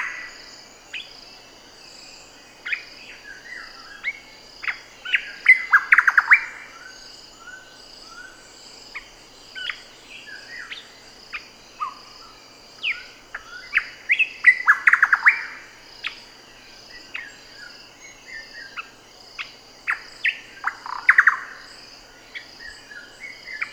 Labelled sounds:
Eastern Nicator (Nicator gularis)
- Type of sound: song